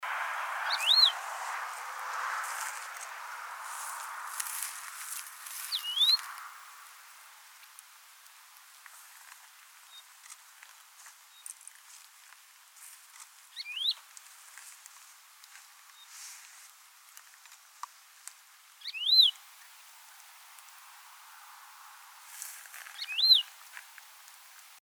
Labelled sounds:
Northern Grosbeak-Canary (Crithagra donaldsoni)
- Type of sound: call
- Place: Borena, Oromia, Ethiopia
- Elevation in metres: 1600
- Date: 2015-01-18 16:32
- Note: Same individual as xc294882, taped back after it flew off